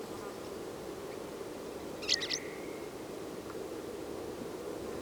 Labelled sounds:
Eurasian Crag Martin (Ptyonoprogne rupestris)
- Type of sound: call, flight call
- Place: Villard-de-Lans, Isère, Auvergne-Rhône-Alpes, France
- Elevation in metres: 1400
- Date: 2018-08-08 11:30